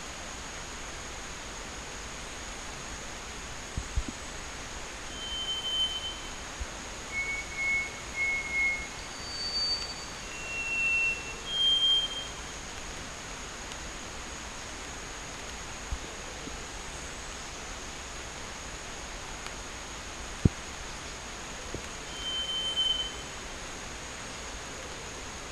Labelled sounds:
Rufous-throated Solitaire (Myadestes genibarbis)
- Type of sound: song